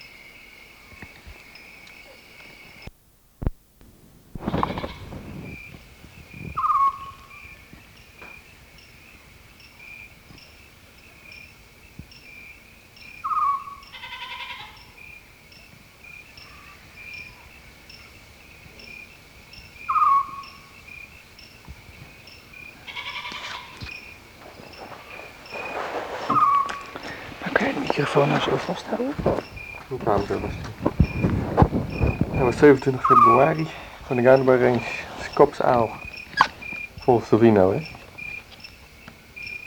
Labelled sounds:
African Scops Owl (Otus senegalensis)
- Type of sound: song